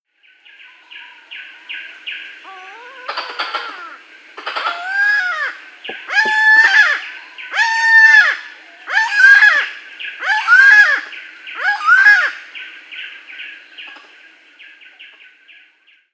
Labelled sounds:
Lesser Fish Eagle (Haliaeetus humilis)
- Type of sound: call
- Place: Khlong Mon Substation, Khlong Saeng Wildlife Sanctuary, Suratthani Province, Thailand
- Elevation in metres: 100
- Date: 2016-04-28 06:00
- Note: a squirrel was startled by the sudden call